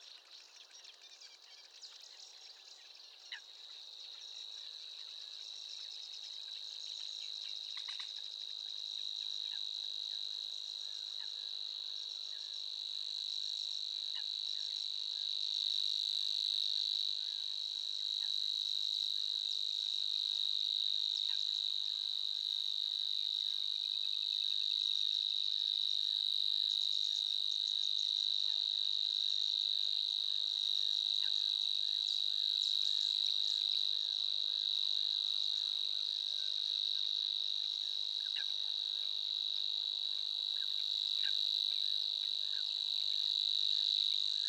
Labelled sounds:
Savi's Warbler (Locustella luscinioides)
- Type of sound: song